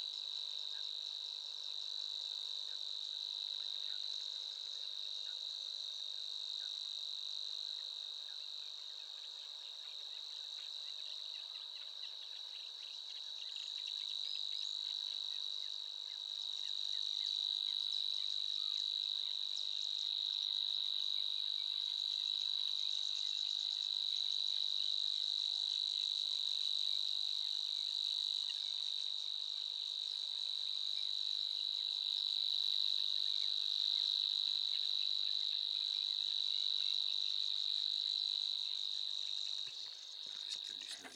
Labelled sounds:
Savi's Warbler (Locustella luscinioides)
- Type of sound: song